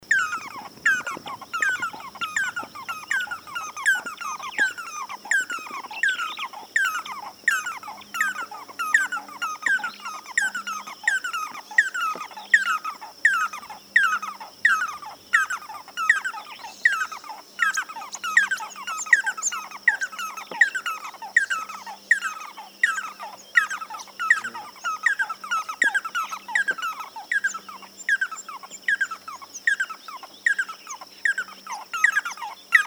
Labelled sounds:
Red-and-yellow Barbet (Trachyphonus erythrocephalus)
- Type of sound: song
- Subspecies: erythrocephalus
- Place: Tsavo West National Park, Taita-Taveta County, Kenya
- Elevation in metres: 900
- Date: 2018-12-09 10:13